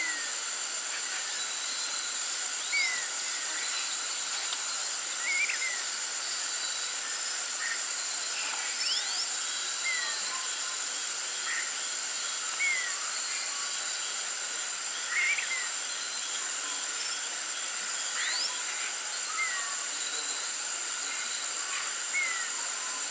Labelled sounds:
Swainson's Flycatcher (Myiarchus swainsoni)
- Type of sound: song